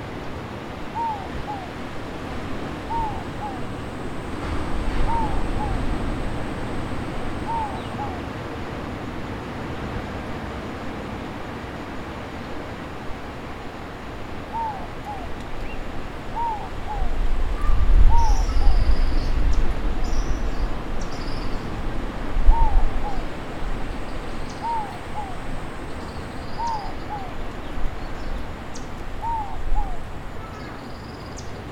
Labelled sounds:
Inca Dove (Columbina inca)
- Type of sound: song